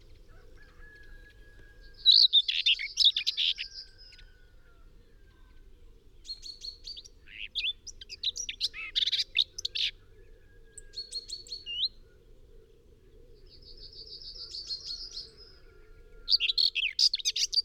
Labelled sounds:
Common Whitethroat (Curruca communis)
- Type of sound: song